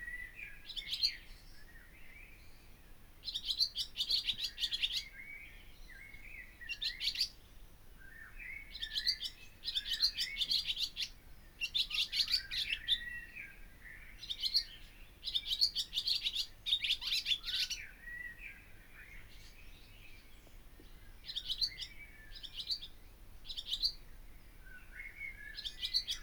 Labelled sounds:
Barn Swallow (Hirundo rustica)
- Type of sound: song